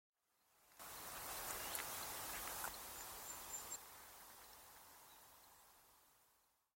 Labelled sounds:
Willow Warbler (Phylloscopus trochilus)
- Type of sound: call
- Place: Colina do Sagrado Coração de Jesus, São Vicente (near Braga), Braga, Braga, Portugal
- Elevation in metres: 220
- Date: 2021-09-10 09:22